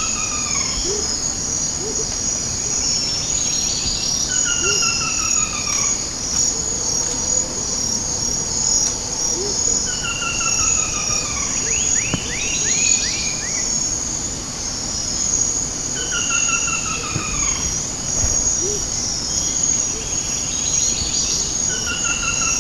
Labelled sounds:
Buff-throated Foliage-gleaner (Automolus ochrolaemus)
- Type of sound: song